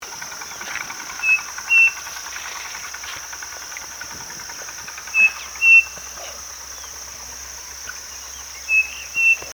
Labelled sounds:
Striped Cuckoo (Tapera naevia)
- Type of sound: song
- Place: 'Snipe Spot', Cachoeiras de Macacu, RJ, Brazil
- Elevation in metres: 30
- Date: 2017-10-31 17:00
- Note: In a grassy cow pasture with some scattered shrubs, about 50ft away